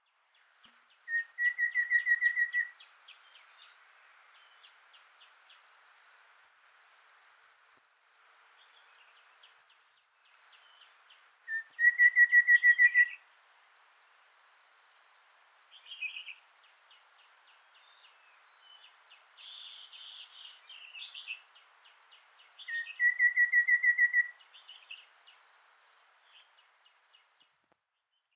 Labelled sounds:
Rufous-capped Babbler (Cyanoderma ruficeps)
- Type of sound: song
- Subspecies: davidi
- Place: Hin Tang archeological site, Houaphanh, Laos
- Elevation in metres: 1400
- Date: 2020-06-24 09:30
- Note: Seen very briefly in response to playback of own call; Buff-chested Babbler not excluded but higher altitude would suggest Rufous-capped